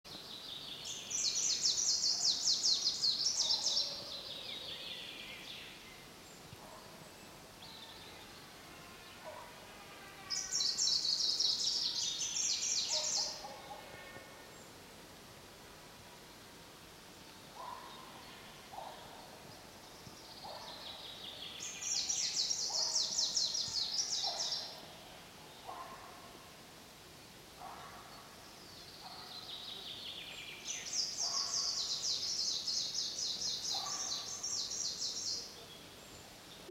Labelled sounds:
Greenish Warbler (Phylloscopus trochiloides)
- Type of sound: song
- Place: Kaduyskiy rayon, Vologodskaya oblast', Russian Federation
- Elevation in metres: 100
- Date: 2017-06-18 10:30